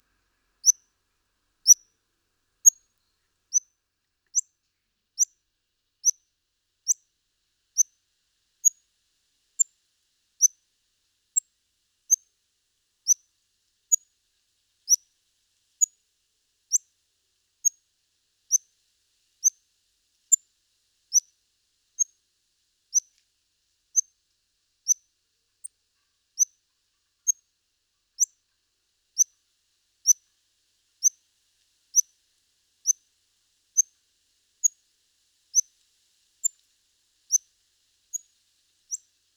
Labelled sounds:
Blue-throated Mountaingem (Lampornis clemenciae)
- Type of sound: song
- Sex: male
- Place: Lomas de Bezares Miguel Hidalgo Mexico city, Mexico
- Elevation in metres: 2500
- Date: 2018-05-29 20:00
- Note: Wildtronics mono amplified Tascam DR05 Audacity normalized -2 db y Aufilter